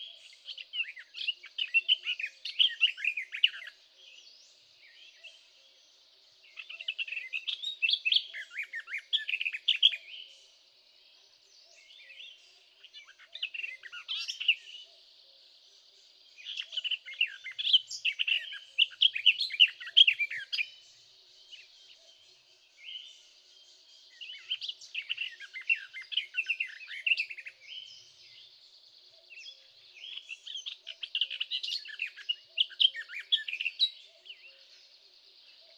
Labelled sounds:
Garden Warbler (Sylvia borin)
- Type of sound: song